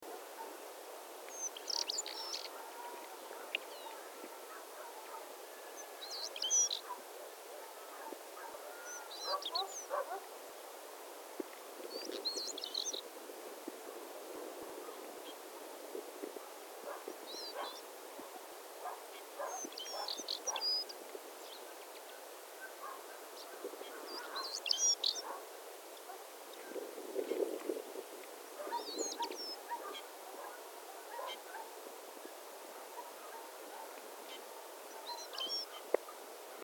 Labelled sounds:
Canary Islands Stonechat (Saxicola dacotiae)
- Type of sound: song
- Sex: male
- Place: Maxorata (near La Oliva), Las Palmas, Canary Islands, Spain
- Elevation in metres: 50
- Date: 2012-02-25 11:00
- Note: Nice! Highpass 300Hz, volume up